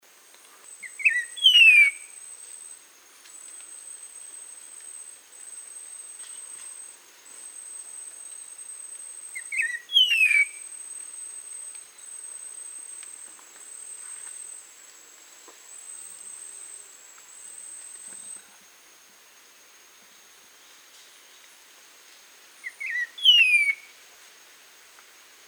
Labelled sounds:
Slate-colored Grosbeak (Saltator grossus)
- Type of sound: song
- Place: Cristalino Jungle Lodge, MT, Brazil
- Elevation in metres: 260
- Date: 2003-04-06 09:39
- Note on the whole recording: Haffer trail - terra firme forest with bamboo